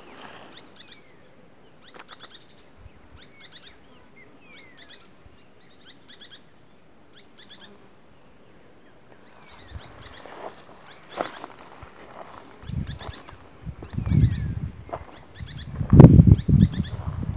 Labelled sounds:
Spix's Spinetail (Synallaxis spixi)
- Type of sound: song